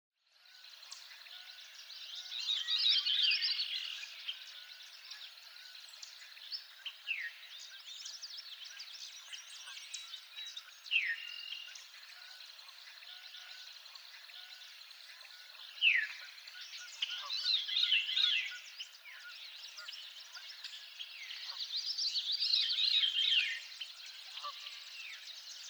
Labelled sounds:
Veery (Catharus fuscescens)
- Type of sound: call, song
- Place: Crex Meadows Wildlife Area, Burnett County, Wisconsin, United States
- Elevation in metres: 280
- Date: 2011-05-23 06:33